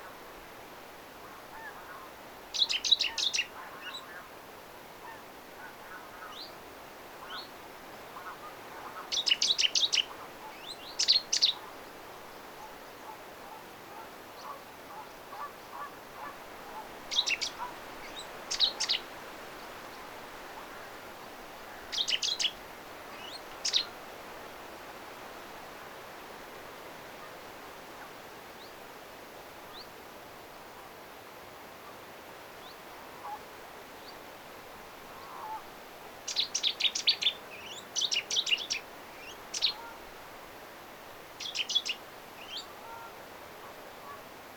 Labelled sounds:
Cetti's Warbler (Cettia cetti)